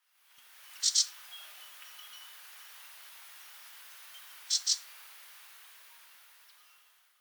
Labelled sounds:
Green-backed Tit (Parus monticolus)
- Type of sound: call
- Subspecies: yunnanensis
- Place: Spring River/Konglor area, Khammouane, Laos
- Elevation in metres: 190
- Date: 2022-12-29 07:15
- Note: Calling twice in this cut